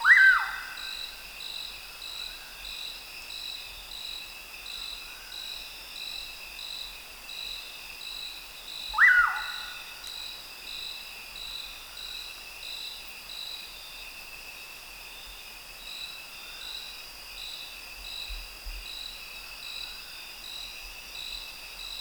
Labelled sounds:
Pauraque (Nyctidromus albicollis)
- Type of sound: song